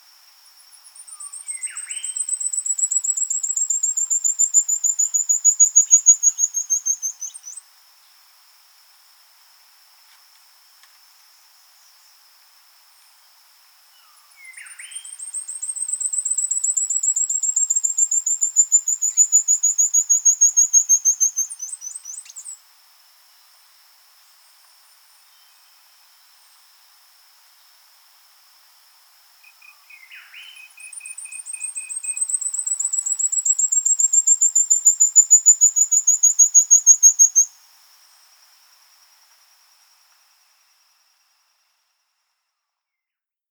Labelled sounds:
Indigo Flowerpiercer (Diglossa indigotica)
- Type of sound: song
- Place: Distrito Metropolitano de Quito, Pichincha, Ecuador
- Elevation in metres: 1300
- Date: 2017-09-24 14:00